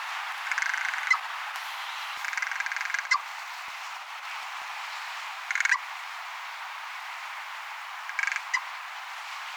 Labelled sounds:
Carrion Crow (Corvus corone)
- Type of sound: aberrant, call
- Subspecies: corone
- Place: Den Haag, Den Haag, Zuid-Holland, Netherlands
- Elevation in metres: 0
- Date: 2024-03-12 09:30